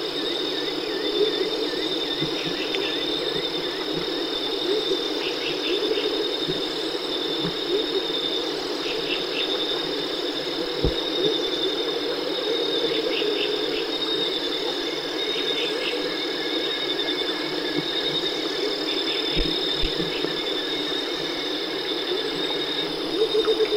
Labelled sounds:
Amazonian Motmot (Momotus momota)